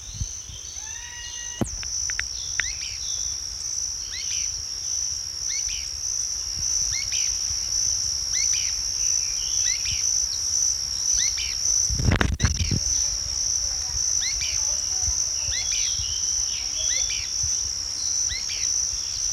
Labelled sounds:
Pale-breasted Spinetail (Synallaxis albescens)
- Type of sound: song